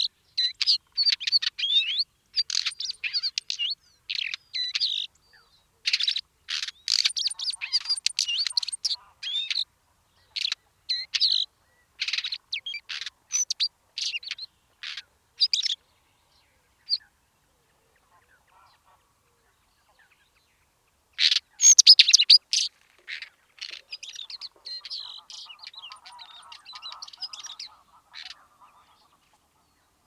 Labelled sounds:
Northern Wheatear (Oenanthe oenanthe)
- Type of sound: song